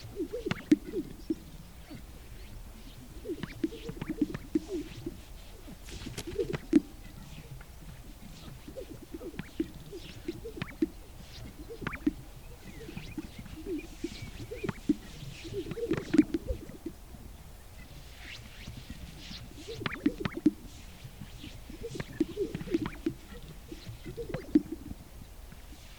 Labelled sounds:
Sage Grouse (Centrocercus urophasianus)
- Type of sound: song